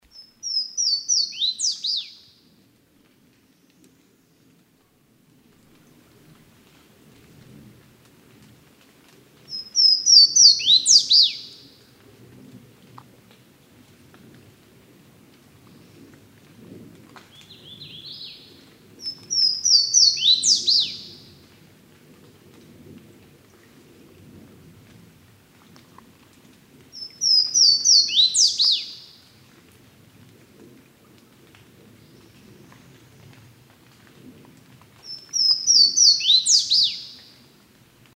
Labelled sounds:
Swainson's Warbler (Limnothlypis swainsonii)
- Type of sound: song
- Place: Schoolhouse Gap Trail, Great Smoky Mountains National Park, Tennessee, United States
- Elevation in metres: 500
- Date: 2012-05-23
- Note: Second male on territory about 200 meters from the trail head in thick Rhododendron next to the creek. Possibly same male as last year siging farther back in a Rhododendron covered gulley, after playback. Song sounds marginally slower than 1st male